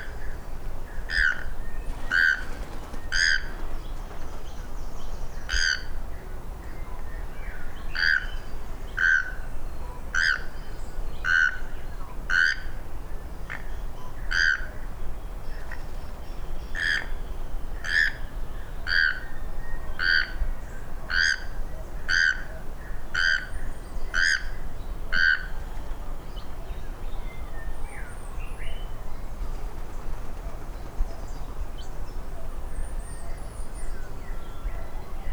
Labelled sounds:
Choco Toucan (Ramphastos brevis)
- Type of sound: song